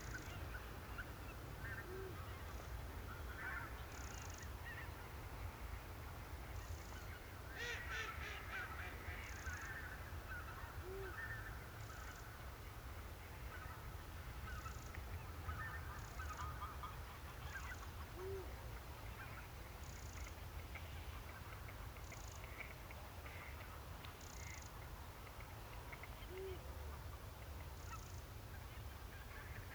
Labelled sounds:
Eurasian Eagle-Owl (Bubo bubo)